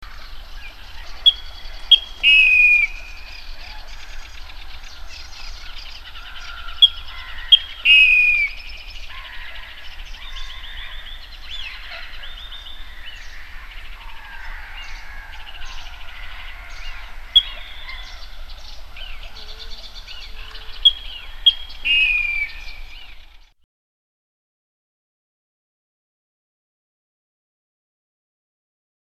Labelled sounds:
Water Rail (Rallus aquaticus)
- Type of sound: song
- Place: Kalkkinen, Asikkala, Finland
- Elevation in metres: 80
- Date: 1985-06-02